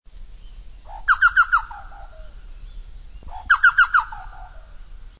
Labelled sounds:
Chucao Tapaculo (Scelorchilus rubecula)
- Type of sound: song
- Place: Reserva Nacional Altos de Lircay, VII Region., Chile
- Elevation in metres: 1500
- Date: 2003-01-21 00:03